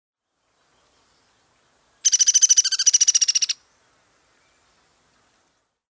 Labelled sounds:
Downy Woodpecker (Dryobates pubescens)
- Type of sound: call
- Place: Bird and Butterfly Garden, Tijuana River Valley Regional Park, San Diego Co, California, United States
- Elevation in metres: 10
- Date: 2021-09-08 07:13